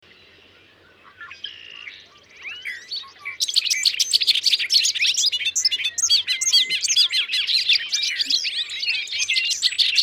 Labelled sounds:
Bobolink (Dolichonyx oryzivorus)
- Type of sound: song
- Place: Lake Cormorant, DeSoto County, Mississippi, United States
- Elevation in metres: 60
- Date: 2016-04-23 11:30
- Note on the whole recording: bird hear and then approached. 4 individuals eventually seen and heard. moving from grassy cover to willow and cottonwood to sing